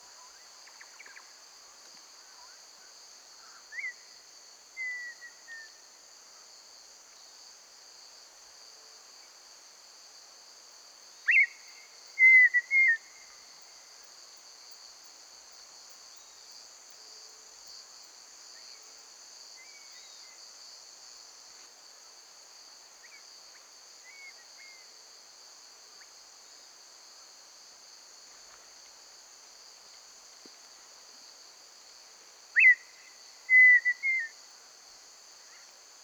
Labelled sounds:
Red-winged Tinamou (Rhynchotus rufescens)
- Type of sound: song, subsong
- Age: adult
- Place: Est. Francia, General José Ballivián, Departamento del Beni, Bolivia
- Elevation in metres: 170
- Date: 2022-09-11 18:14